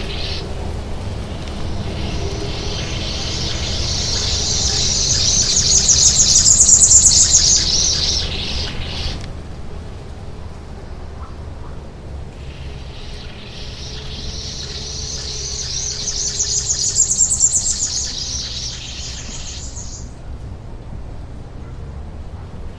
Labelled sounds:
Bananaquit (Coereba flaveola)
- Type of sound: song